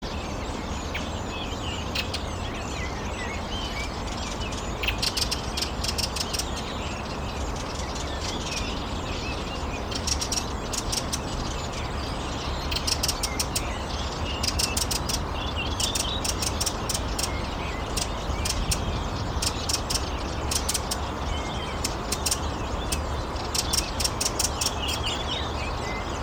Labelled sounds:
Redwing (Turdus iliacus)
- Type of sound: alarm call
- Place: Cheboksary, gorod Cheboksary, Республика Чувашская - Чувашия, Russian Federation
- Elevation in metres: 190
- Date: 2020-04-15 09:00